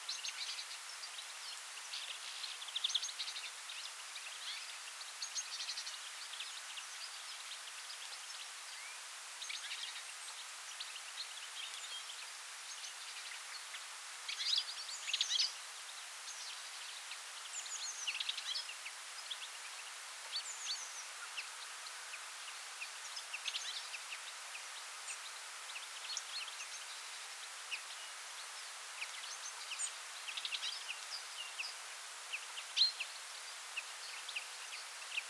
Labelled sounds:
European Goldfinch (Carduelis carduelis)
- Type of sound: flight call
- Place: Vic-la-Gardiole, Hérault, Occitanie, France
- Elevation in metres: 0
- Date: 2018-04-02 07:00